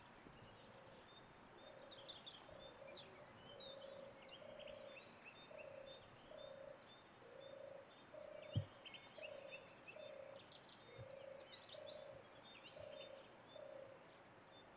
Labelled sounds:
European Turtle Dove (Streptopelia turtur)
- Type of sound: song
- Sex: male
- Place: Sobradelo (near Capeludos), Boticas, Vila Real, Portugal
- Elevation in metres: 380
- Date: 2021-05-11 19:00